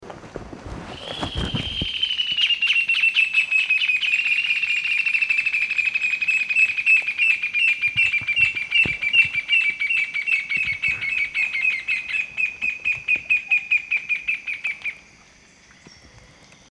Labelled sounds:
Bay Hornero (Furnarius torridus)
- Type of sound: song
- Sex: female, male
- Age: adult
- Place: Benjamin Constant, State of Amazonas, Brazil
- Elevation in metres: 80
- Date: 2020-09-26 08:00